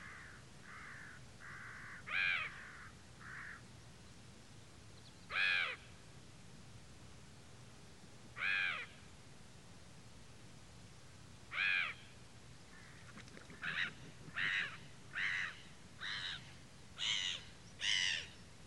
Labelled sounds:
Northern Raven (Corvus corax)
- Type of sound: call